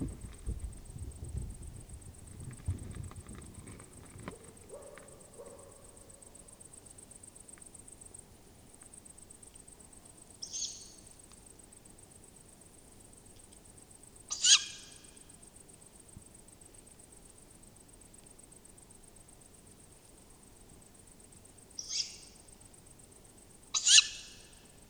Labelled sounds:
Ural Owl (Strix uralensis)